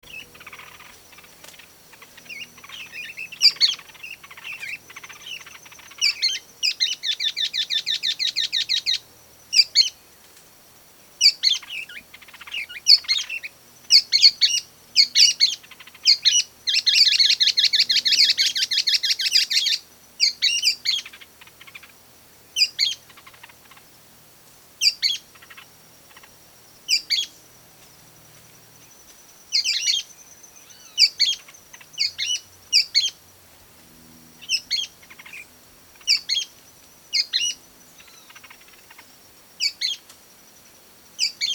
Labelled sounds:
Sooty-fronted Spinetail (Synallaxis frontalis)
- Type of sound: call
- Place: Campo Mourao, Paraná, Brazil
- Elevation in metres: 630
- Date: 2012-08-07
- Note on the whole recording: avistada/seen